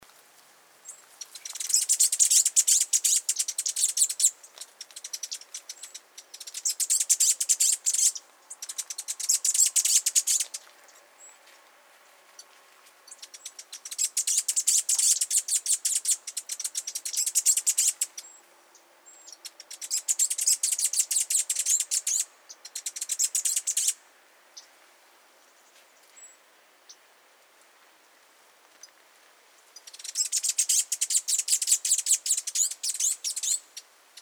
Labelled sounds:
Piura Hemispingus (Sphenopsis piurae)
- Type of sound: song
- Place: Huancabamba, Piura, Peru
- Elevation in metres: 2500
- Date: 2014-06-17 11:00
- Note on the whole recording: Response to playback from a pair (same as in XC236391) in a chusquioid bamboo patch with small trees growing through it. Simultaneously recorded by Barry Walker